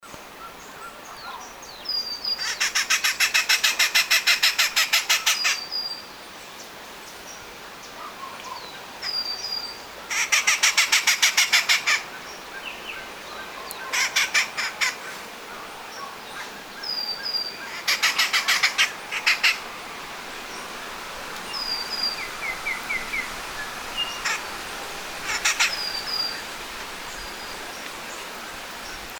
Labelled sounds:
Rufous-backed Wren (Campylorhynchus capistratus)
- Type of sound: alarm call
- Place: El Corpus, Departamento de Choluteca, Honduras
- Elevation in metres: 90
- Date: 2020-01-14 08:30